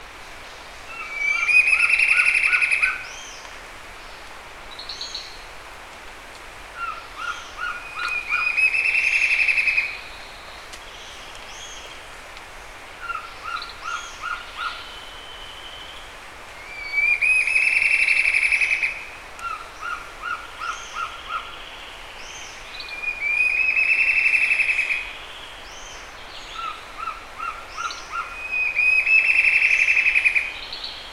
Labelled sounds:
Curve-billed Scythebill (Campylorhamphus procurvoides)
- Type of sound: song
- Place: Lower escalera, Bolivar 200 -, Venezuela
- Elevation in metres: 1000
- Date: 2002-08-02 10:00